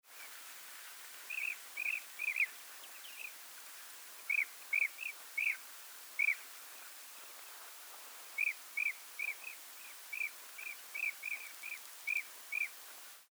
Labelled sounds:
Blue-cheeked Bee-eater (Merops persicus)
- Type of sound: flight call
- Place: Murchison Falls National Park, Acholl District, Uganda
- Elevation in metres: 700
- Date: 2015-03-11 10:05
- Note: Habitat: lake, grassland, acacia savanna